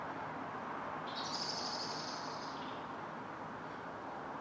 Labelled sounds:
Common Blackbird (Turdus merula)
- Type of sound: flight call
- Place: Reims, Marne, Grand Est, France
- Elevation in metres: 100
- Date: 2019-11-16 09:00